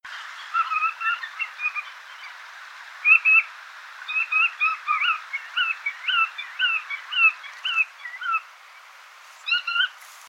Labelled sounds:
Bar-tailed Godwit (Limosa lapponica)
- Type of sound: song, subsong
- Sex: male
- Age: adult
- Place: Ringvalkjosen, Brensholmen, Tromsø, Troms Og Finnmark, Norway
- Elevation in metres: 0
- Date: 2017-05-14 20:30
- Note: Zoom H5 Telinga stereo parabola. Noisefilter in audacity 5dB, mudflat